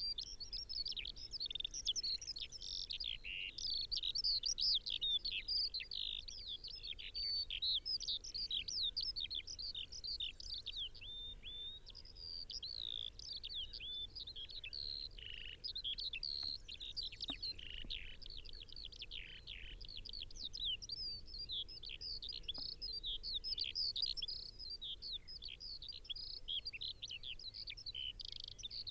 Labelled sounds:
Eurasian Skylark (Alauda arvensis)
- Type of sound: song